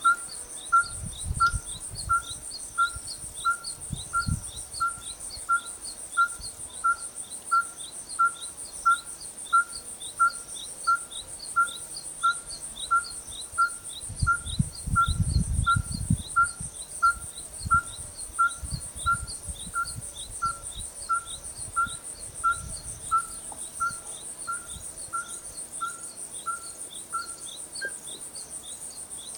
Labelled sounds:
Yellow-fronted Tinkerbird (Pogoniulus chrysoconus)
- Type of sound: song